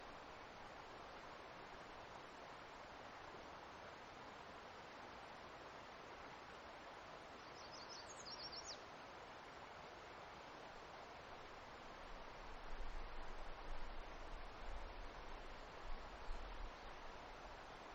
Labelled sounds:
Mangrove Warbler (Setophaga petechia)
- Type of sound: song
- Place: Nutuvukti Lake South, Alaska, United States
- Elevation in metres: 218
- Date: 2014-06-11
- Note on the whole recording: Located on a hillside above the western shoreline of Nutuvukti Lake. Site location was about 105 meters west from the local shoreline. Viereck Class I.A.2.e Open White Spruce Forest